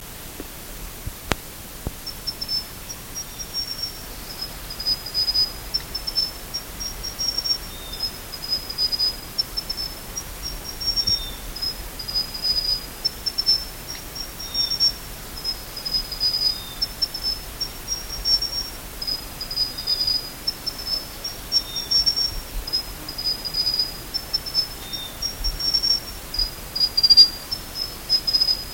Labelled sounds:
Spotted Elachura (Elachura formosa)
- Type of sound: song
- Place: Tonkin; Fansipan Mts., near Sapa, O Qui Ho, Vietnam
- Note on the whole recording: Previously published on AVoCet as AV5610. Certainty: 100%. ID determined by: not specifically indicated; recordist normally sees birds recorded and indicates if any question; distinctive. GPS: estimate from Google Earth. Habitat: in degraded forest. Recorded October 22-24, 1997